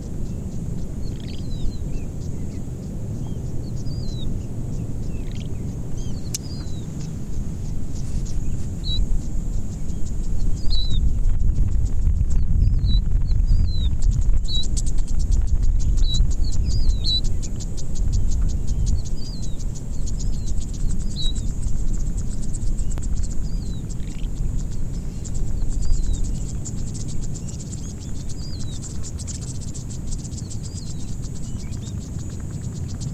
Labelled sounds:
Anteater Chat (Myrmecocichla aethiops)
- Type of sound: call